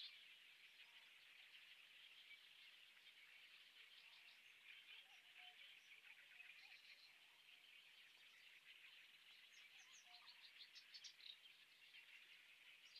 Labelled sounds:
Black-browed Reed Warbler (Acrocephalus bistrigiceps)
- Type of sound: song